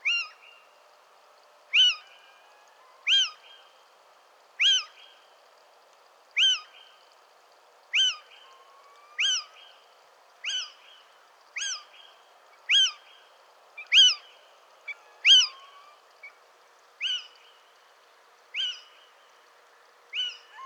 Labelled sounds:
Little Owl (Athene noctua)
- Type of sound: song